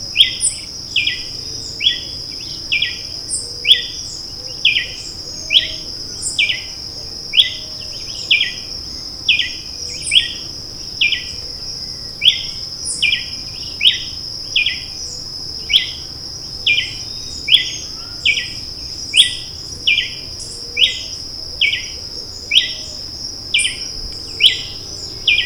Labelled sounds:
Ruby-crowned Tanager (Tachyphonus coronatus)
- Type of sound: song